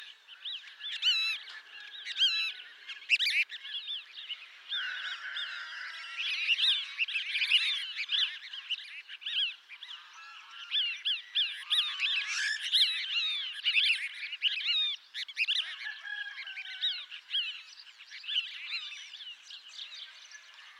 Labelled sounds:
Cassin's Kingbird (Tyrannus vociferans)
- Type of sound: call, song
- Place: Iztapalapa (near Ciudad de México), Ciudad de México, Mexico
- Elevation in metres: 2200
- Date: 2021-11-18 11:30